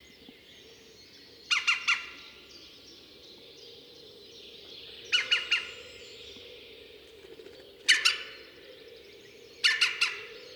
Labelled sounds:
European Green Woodpecker (Picus viridis)
- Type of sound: alarm call
- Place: Northumberland, England, United Kingdom
- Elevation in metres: 280
- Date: 2018-06-02 06:00